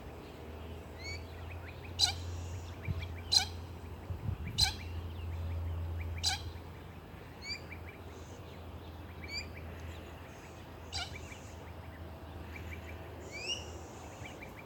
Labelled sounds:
Galah (Eolophus roseicapilla)
- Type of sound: alarm call
- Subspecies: kuhli
- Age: adult
- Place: Tiwi, City of Darwin, Northern Territory, Australia
- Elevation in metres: 10
- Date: 2022-05-27 08:03
- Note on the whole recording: calls made by one of a pair perched in a tree with a Brown Goshawk perched openly in the adjacent tree; appeared to be warning calls about the Goshawk; when Goshawk took off Galahs pursued it (White-breasted Woodswallow also heard calling while swooping at perched Goshawk)